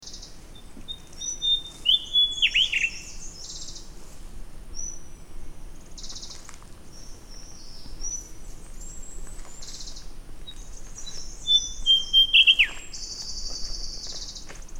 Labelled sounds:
Grey-bellied Tesia (Tesia cyaniventer)
- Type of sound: song
- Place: Eaglenest Wildlife Sanctuary, Arunachal Pradesh, India
- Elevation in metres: 1900
- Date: 2012-04-25 10:30
- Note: Natural song - same bird as XC106766